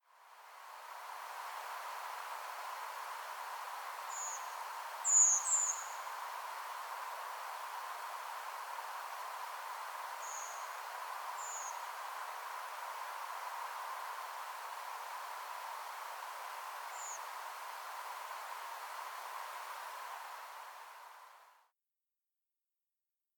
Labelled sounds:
Redwing (Turdus iliacus)
- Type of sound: nocturnal flight call
- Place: Stockholm, Stockholm Municipality, Stockholms län, Sweden
- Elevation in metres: 40
- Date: 2020-10-31 01:30
- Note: NocMig recording of a small flock passing over Stockholm City